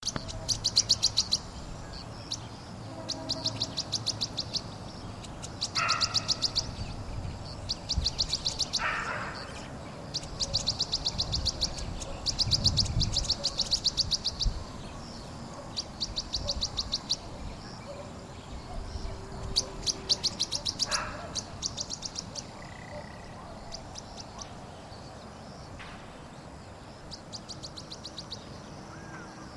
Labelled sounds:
Stout Cisticola (Cisticola robustus)
- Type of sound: call, song
- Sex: male
- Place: Nairobi, Nairobi, Kenya
- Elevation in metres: 1700
- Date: 2015-05-30 18:30